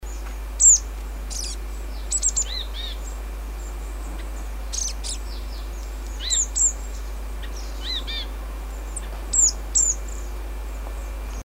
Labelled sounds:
Grey Crested Tit (Lophophanes dichrous)
- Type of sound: call
- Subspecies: dichrous
- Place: Road to Chele La, Bhutan
- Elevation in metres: 2800
- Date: 2012-11-04 14:00
- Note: One of three birds seen here in a mixed flock with Rufous-vented and Coal Tits